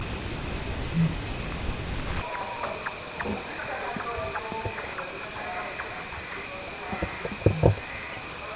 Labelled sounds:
Pel's Fishing Owl (Scotopelia peli)
- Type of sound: song
- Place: Bouna, Savanes, Ivory Coast
- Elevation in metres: 200
- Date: 2018-01-26 19:00
- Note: two deep hoots from a long distance, bird calling from Comoe River